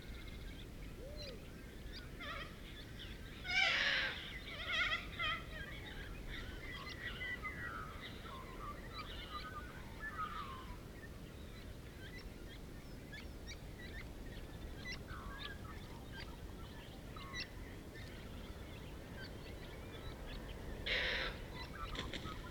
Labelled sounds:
Little Corella (Cacatua sanguinea)
- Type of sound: call